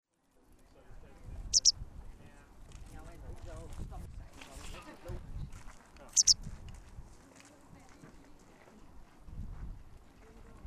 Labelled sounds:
White Wagtail (Motacilla alba)
- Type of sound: call
- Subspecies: yarrellii
- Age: juvenile
- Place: Stonehenge Visitor Centre, Wiltshire, United Kingdom
- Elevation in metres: 100
- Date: 2016-07-26 16:00
- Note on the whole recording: Nest with three juvenile birds build on the roof of village building replica. Adults nearby